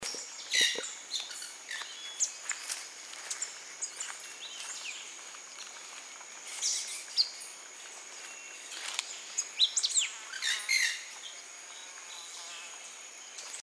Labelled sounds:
Maroon-tailed Parakeet (Pyrrhura melanura)
- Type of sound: call
- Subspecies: berlepschi
- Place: Tunnel in Cordillera Escalera, San Martin, Peru
- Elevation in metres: 1000
- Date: 2013-06-17 10:30
- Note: Natural vocalizations from a perched flock of about five individuals in roadside upper tropical forest edge